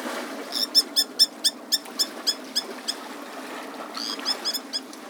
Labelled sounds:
Spur-winged Lapwing (Vanellus spinosus)
- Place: Mweya Safari Lodge (near Mweya), Kasese, Western Region, Uganda
- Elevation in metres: 950
- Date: 2023-05-05 14:30